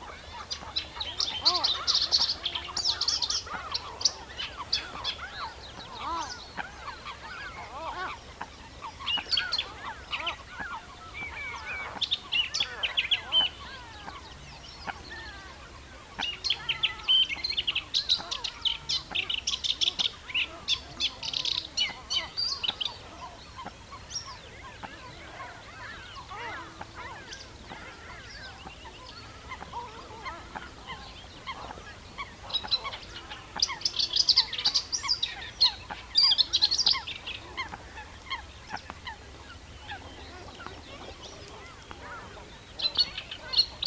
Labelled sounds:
Moustached Warbler (Acrocephalus melanopogon)
- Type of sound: song